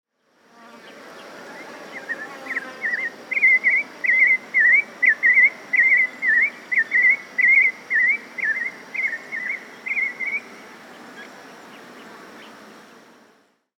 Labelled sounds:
Striped Honeyeater (Plectorhyncha lanceolata)
- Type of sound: song
- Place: Nombinnie Nature Reserve, New South Wales, Australia
- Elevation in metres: 160
- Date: 2021-10-06 16:30